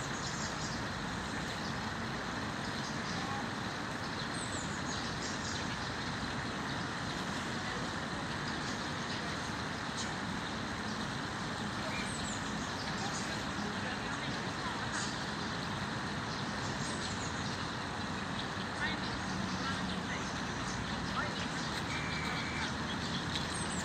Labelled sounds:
Eurasian Reed Warbler (Acrocephalus scirpaceus)
- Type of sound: song